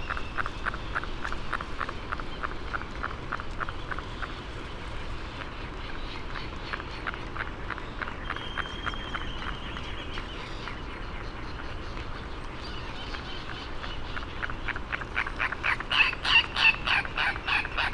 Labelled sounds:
White Tern (Gygis alba)
- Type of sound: call